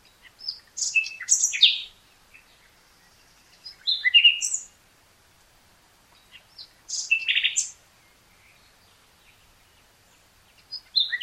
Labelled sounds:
Common Nightingale (Luscinia megarhynchos)
- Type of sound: song